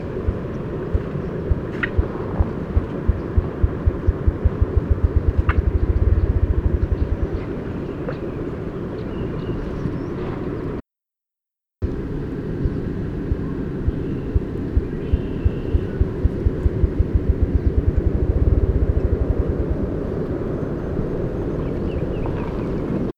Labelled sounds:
Ruffed Grouse (Bonasa umbellus)
- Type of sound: drumming
- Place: Big Bar Lake, Canada
- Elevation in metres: 1100
- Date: 2019-04-28 15:30
- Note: Recording normalized to -3 dB. Sections from the same individual